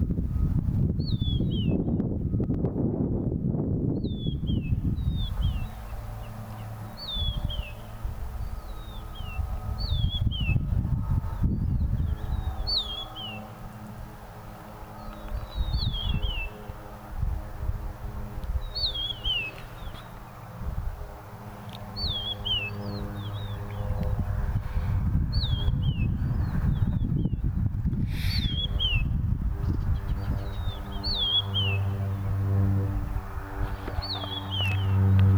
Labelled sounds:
Rufous-naped Lark (Mirafra africana)
- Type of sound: call